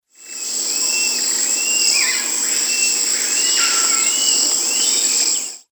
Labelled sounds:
Ocellated Woodcreeper (Xiphorhynchus ocellatus)
- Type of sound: call
- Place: Jeberos, ca 3 km SE, Loreto dept., Peru
- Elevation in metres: 160
- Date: 2001-06-09 11:00